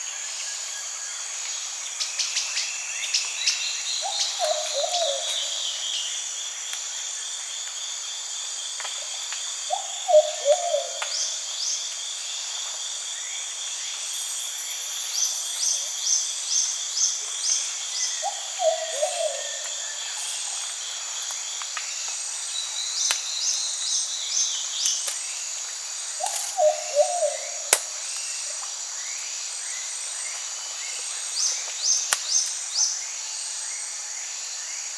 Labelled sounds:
Rufous-tailed Stipplethroat (Epinecrophylla erythrura)
- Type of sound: call, song
- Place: Parque Nacional Yasuní, Orellana, Ecuador
- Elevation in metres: 240
- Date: 2019-07-02 08:00
- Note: same ind. as XC484511